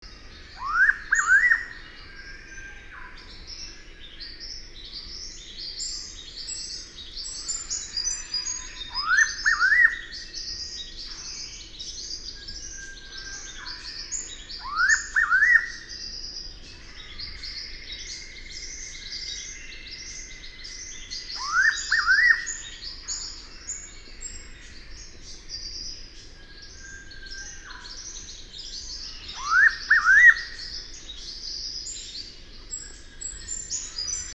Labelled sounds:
Noisy Pitta (Pitta versicolor)
- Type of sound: song
- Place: Lamington National Park (near O'reilly), Queensland, Australia
- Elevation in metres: 900
- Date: 2011-10-24 04:30